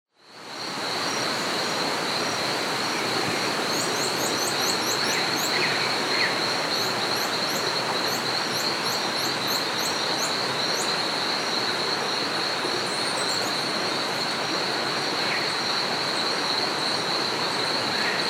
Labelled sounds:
Rufous-breasted Hermit (Glaucis hirsutus)
- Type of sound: call, flight call
- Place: Asa Wright Nature Centre, Trinidad & Tobago
- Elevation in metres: 280
- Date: 2019-02-20 07:00
- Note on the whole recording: Natural vocalizations as birds zipped by me (sometimes in chase) along entrance driveway. Loud stream noise